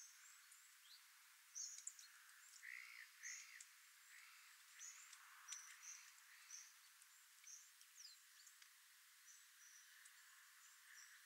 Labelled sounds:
Common Kingfisher (Alcedo atthis)
- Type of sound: call